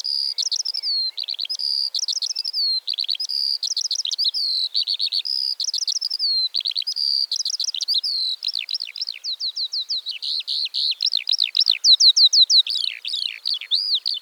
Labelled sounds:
Eurasian Skylark (Alauda arvensis)
- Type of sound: song